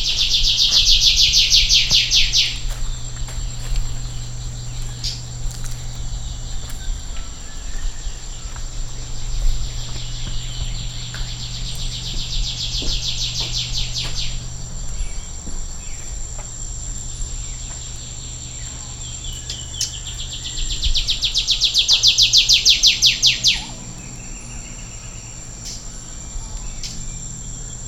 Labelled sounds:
Buff-rumped Warbler (Myiothlypis fulvicauda)
- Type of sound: song